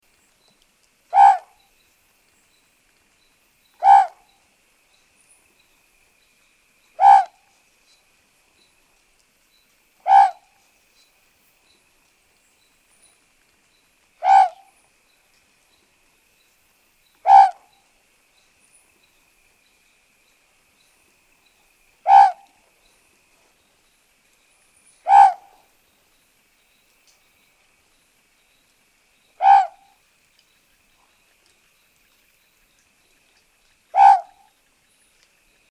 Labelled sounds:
Long-whiskered Owlet (Xenoglaux loweryi)
- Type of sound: song
- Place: ECOAN Lodge, Abra Patricia, San Martin, Peru
- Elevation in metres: 2000
- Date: 2012-10-27 20:30
- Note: song in response to playback from a bird at close range, perched about 2.5m up on a mossy branch in dense and very humid cloud forest